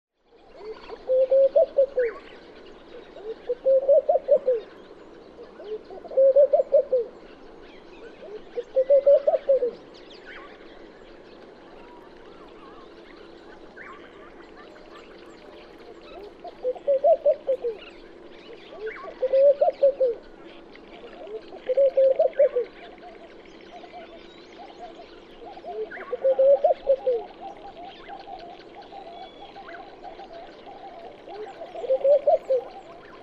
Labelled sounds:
Laughing Dove (Spilopelia senegalensis)
- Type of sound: song
- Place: Mole National Park, Ghana
- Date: 2022-03-19 08:00